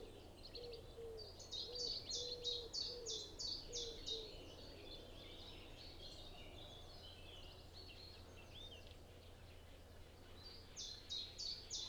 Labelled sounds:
Common Chiffchaff (Phylloscopus collybita)
- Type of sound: song